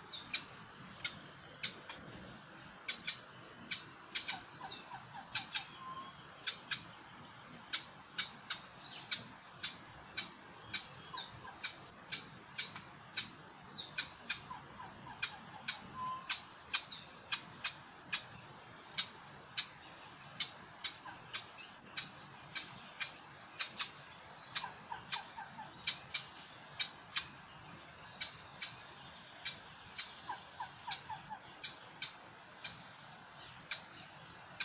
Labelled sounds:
Rufous-and-white Wren (Thryophilus rufalbus)